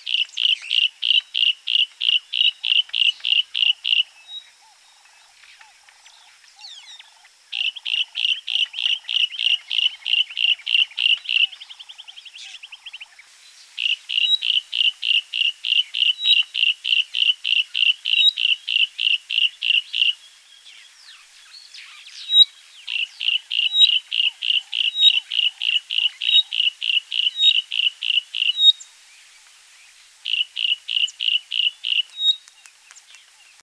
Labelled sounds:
Brown-tailed Apalis (Apalis flavocincta)
- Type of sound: song